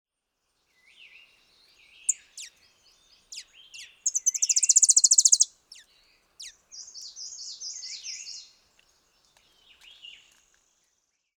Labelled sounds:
Buff-barred Warbler (Phylloscopus pulcher)
- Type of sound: call, song
- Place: Sau Kharak, Uttarakhand, India
- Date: 2019-04-22 5:37